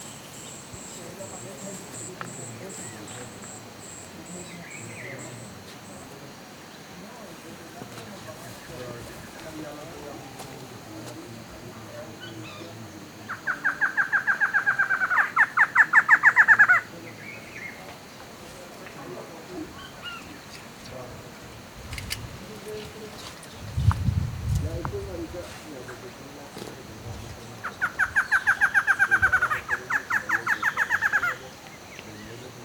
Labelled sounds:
Bar-crested Antshrike (Thamnophilus multistriatus)
- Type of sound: song